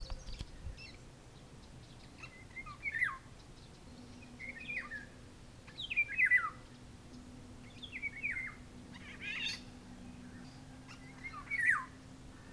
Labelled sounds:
Eurasian Golden Oriole (Oriolus oriolus)
- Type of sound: song
- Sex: male
- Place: Donske, Ukraine
- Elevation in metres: 280
- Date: 2020-08-08 06:30